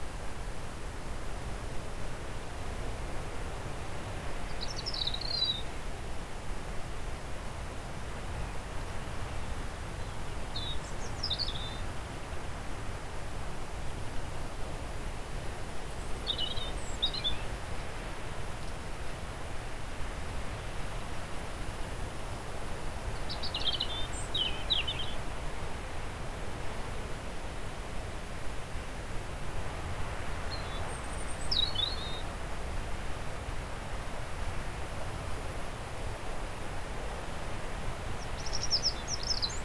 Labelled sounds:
European Robin (Erithacus rubecula)
- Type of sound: song
- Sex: male
- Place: O Morrazo (near Cangas), Pontevedra, Galicia, Spain
- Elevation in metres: 10
- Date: 2023-05-11 18:50